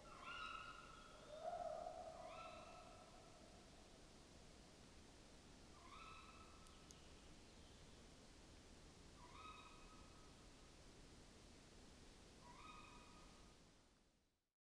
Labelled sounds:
Tawny Owl (Strix aluco)
- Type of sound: song